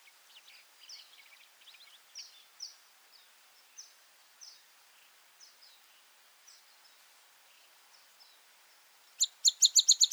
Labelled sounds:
Song Sparrow (Melospiza melodia)
- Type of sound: song